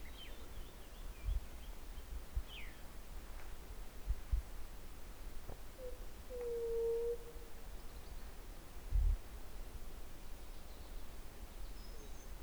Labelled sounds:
White-tipped Dove (Leptotila verreauxi)
- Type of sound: song